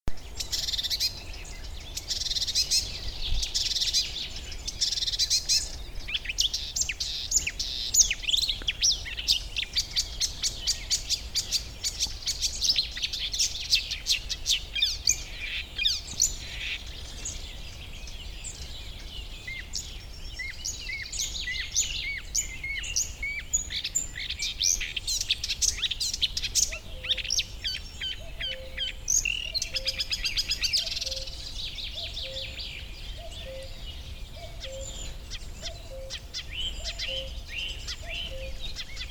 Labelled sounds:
Marsh Warbler (Acrocephalus palustris)
- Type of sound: song
- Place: Angern, Morava rkm 29, Austria
- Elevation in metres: 142
- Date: 2012-05-15 8:22